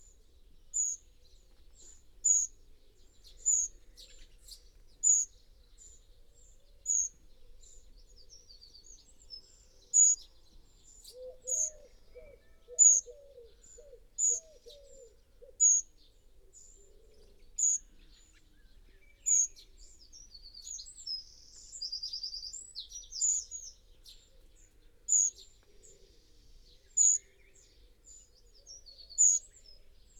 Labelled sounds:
Eurasian Wren (Troglodytes troglodytes)
- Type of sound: call
- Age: juvenile
- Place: Ryedale District (near Helperthorpe), North Yorkshire, England, United Kingdom
- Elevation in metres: 80
- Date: 2015-06-12 05:17
- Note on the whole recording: Wren fledgling calls ... not filtered ... parabolic ... adult singing in background